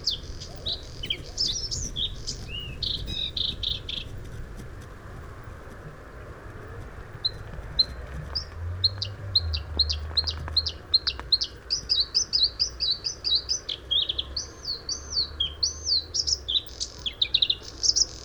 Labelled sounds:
Bluethroat (Luscinia svecica)
- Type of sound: song